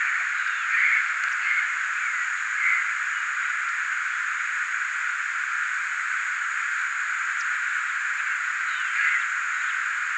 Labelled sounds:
Rüppell's Vulture (Gyps rueppelli)
- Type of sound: call
- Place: Hells Gate National Park (near Sulmac Village), Naivasha, Nakuru County, Kenya
- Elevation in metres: 1900
- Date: 2022-04-13 11:00
- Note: calls of birds sitting in the rock cliff of a breeding colony, but from a large distance, hence barely audible